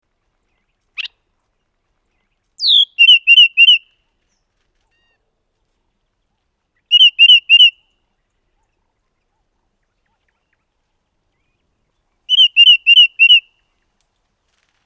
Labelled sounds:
Spotted Palm Thrush (Cichladusa guttata)
- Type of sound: song
- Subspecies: intercalans
- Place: Yabello - Mega Road, 26 km south of Yabello, Ethiopia
- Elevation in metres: 1500
- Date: 2015-01-07 08:40
- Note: natural vocalization; song from a bird perched prominently on a tall bush in dense thornscrub (different individual than in XC267224)